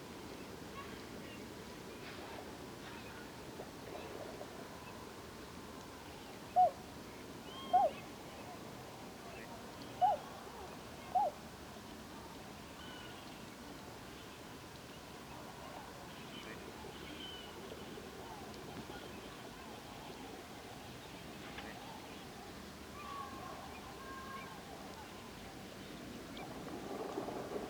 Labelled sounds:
Tundra Swan (Cygnus columbianus)
- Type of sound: nocturnal flight call